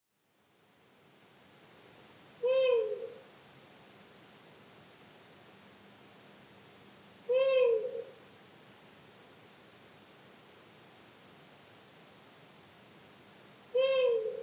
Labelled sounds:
Long-eared Owl (Asio otus)
- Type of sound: song
- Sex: female
- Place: Holmnäs, Umeå, Västerbottens län, Sweden
- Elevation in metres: 70
- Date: 2022-03-12 05:00
- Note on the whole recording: Female song